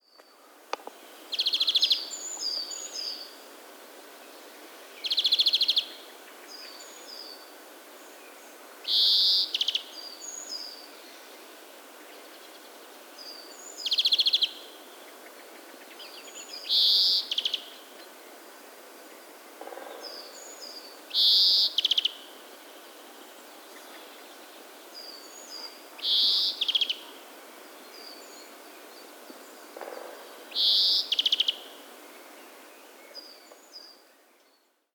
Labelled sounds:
European Greenfinch (Chloris chloris)
- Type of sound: call, song
- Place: Tolsa, Kirkkonummi, Uusimaa, Finland
- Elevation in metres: 10
- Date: 2017-04-01 07:04